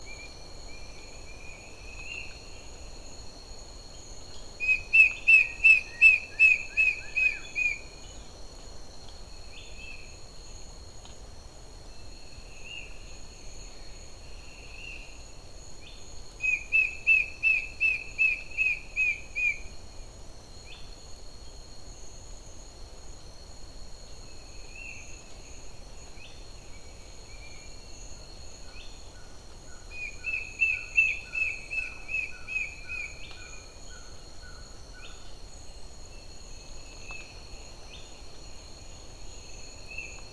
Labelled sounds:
Black-headed Antbird (Percnostola rufifrons)
- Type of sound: song
- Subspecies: minor
- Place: Tabajos tracks, Sao Gabriel da Cachoeira, Amazonas, Brazil
- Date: 2006-07-22 07:30
- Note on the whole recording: ID certainty 100%. (Archiv. tape 393 side A track 13 seq. B)